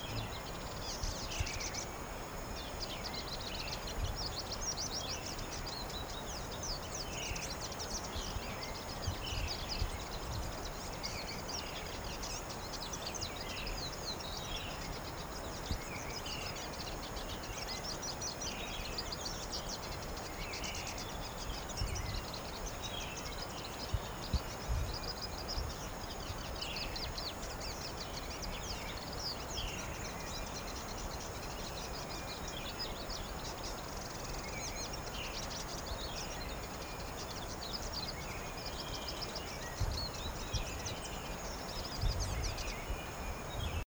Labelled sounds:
Yellow-bellied Siskin (Spinus xanthogastrus)
- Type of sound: song